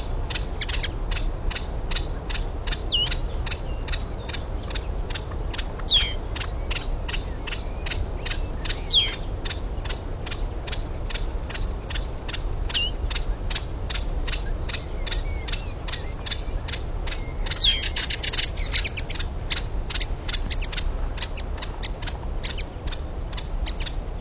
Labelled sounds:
Barbary Partridge (Alectoris barbara)
- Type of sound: alarm call